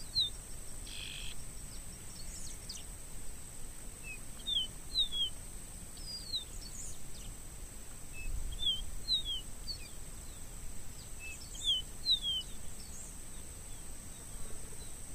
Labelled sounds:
Rufous-rumped Seedeater (Sporophila hypochroma)
- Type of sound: song